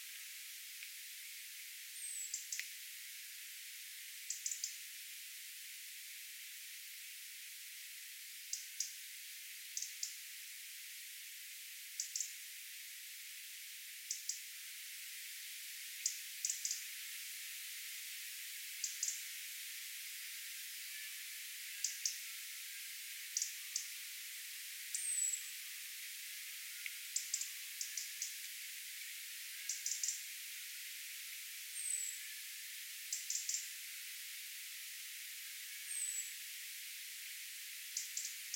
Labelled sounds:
European Robin (Erithacus rubecula)